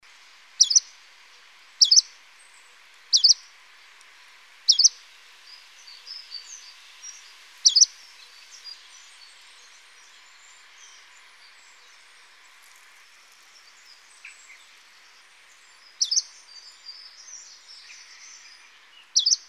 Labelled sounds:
Hume's Leaf Warbler (Phylloscopus humei)
- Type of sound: call
- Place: Aartselaar, Belgium
- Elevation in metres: 20
- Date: 2022-02-08